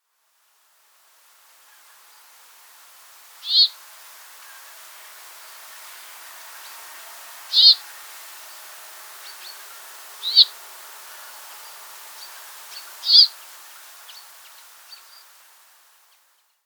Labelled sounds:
Brambling (Fringilla montifringilla)
- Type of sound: flight call
- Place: Ida Gerhard, Netherlands
- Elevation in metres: 10
- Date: 2020-11-18 07:48